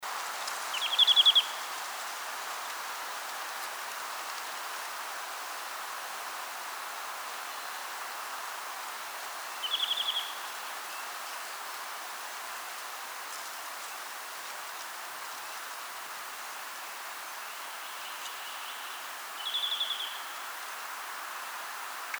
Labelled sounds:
Chestnut-vented Nuthatch (Sitta nagaensis)
- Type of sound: call
- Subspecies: grisiventris
- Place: Trail to Mt Bidoup peak, Dalat, Vietnam
- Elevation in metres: 1500
- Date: 2014-03-06 14:00